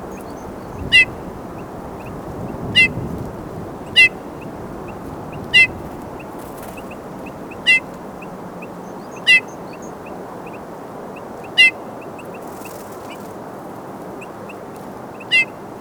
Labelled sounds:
Eurasian Bullfinch (Pyrrhula pyrrhula)
- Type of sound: call